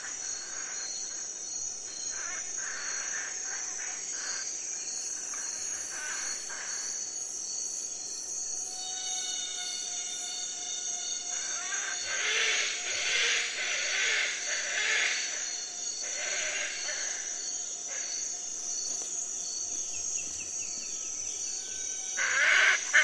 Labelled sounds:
Black Hornbill (Anthracoceros malayanus)
- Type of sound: call